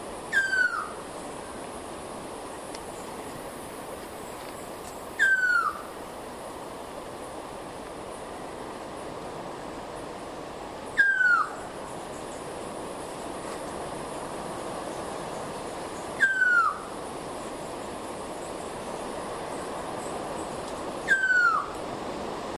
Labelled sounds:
Red-breasted Coua (Coua serriana)
- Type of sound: call